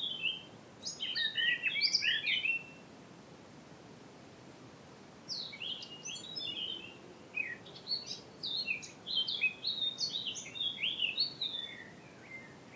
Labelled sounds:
Eurasian Blackcap (Sylvia atricapilla)